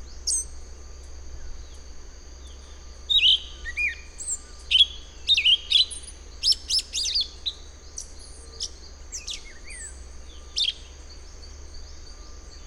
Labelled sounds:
Yellow-legged Thrush (Turdus flavipes)
- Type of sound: song